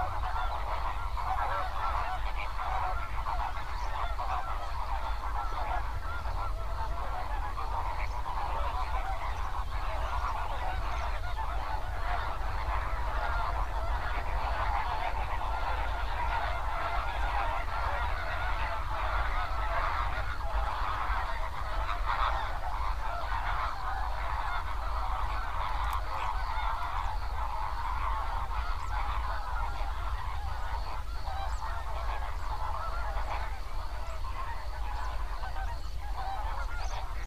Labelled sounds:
Greater Flamingo (Phoenicopterus roseus)